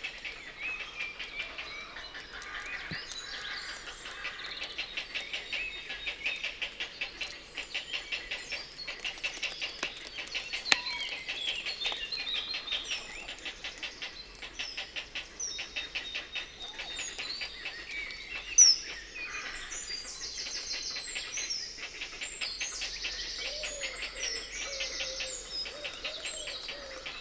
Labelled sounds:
Grey Heron (Ardea cinerea)